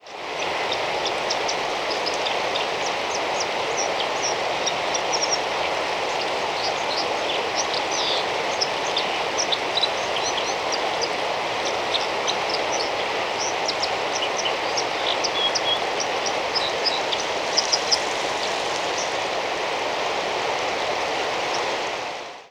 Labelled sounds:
White-throated Dipper (Cinclus cinclus)
- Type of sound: song
- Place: Darıpınarı, Çamlıyayla, Mersin, Turkey
- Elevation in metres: 440
- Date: 2020-12-24 10:50